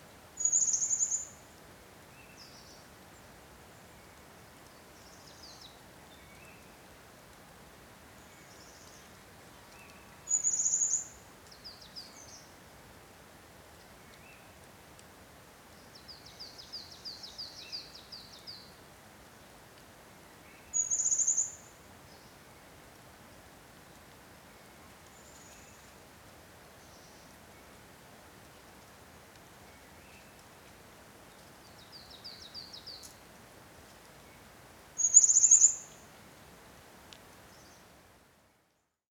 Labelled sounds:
Rusty-flanked Treecreeper (Certhia nipalensis)
- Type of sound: song
- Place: near Ghopte, Bagmati, Central Region, Nepal
- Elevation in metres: 3400
- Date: 2023-03-08 08:00